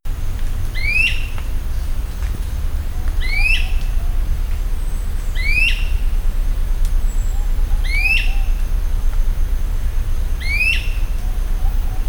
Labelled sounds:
Great Crested Flycatcher (Myiarchus crinitus)
- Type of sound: song
- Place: Pipeline Road, Soberania National Park, Panama
- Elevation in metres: 70
- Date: 2017-12-17 09:05